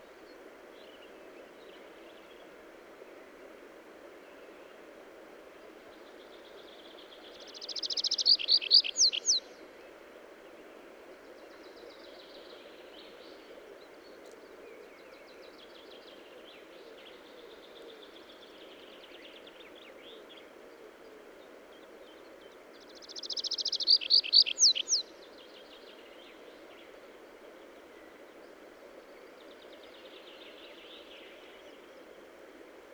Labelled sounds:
Tree Pipit (Anthus trivialis)
- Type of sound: song